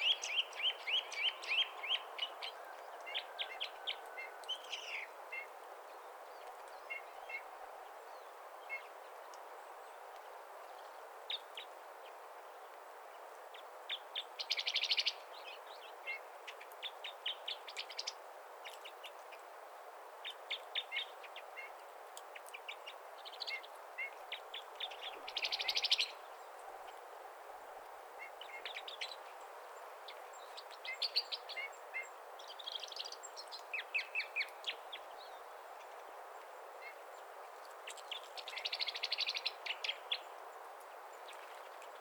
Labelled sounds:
Two-barred Crossbill (Loxia leucoptera)